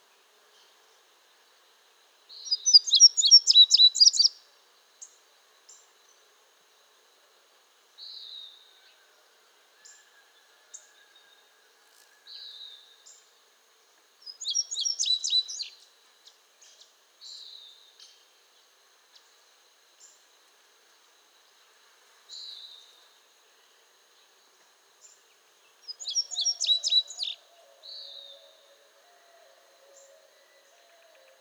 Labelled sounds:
Indigo Bunting (Passerina cyanea)
- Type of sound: song